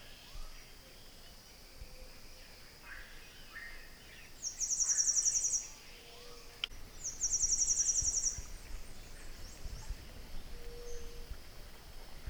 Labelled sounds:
Temminck's Seedeater (Sporophila falcirostris)
- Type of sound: song